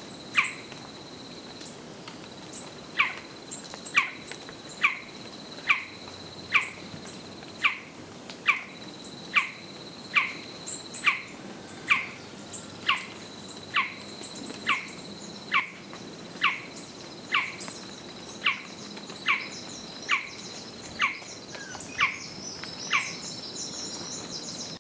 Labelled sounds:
Rufous-vented Tapaculo (Scytalopus femoralis)
- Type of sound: song